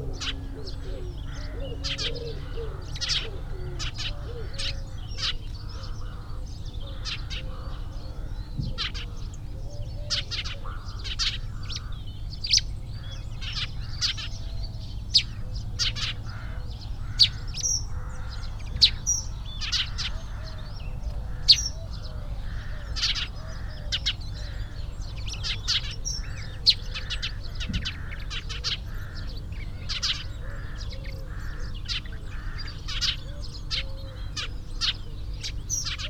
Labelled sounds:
Eurasian Tree Sparrow (Passer montanus)
- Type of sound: call